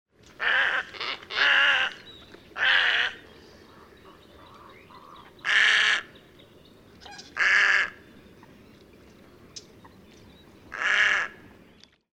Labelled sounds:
Little Egret (Egretta garzetta)
- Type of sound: call
- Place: Keoladeo National Park, Bharatpur, Rajasthan, India
- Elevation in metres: 170
- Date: 2019-02-19 11:00